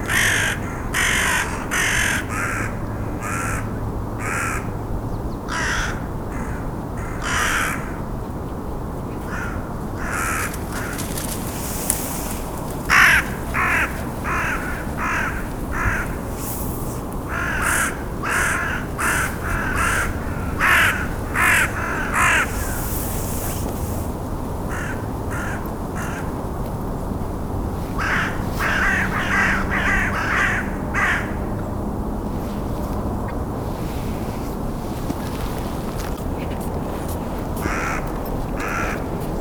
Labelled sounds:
Hooded Crow (Corvus cornix)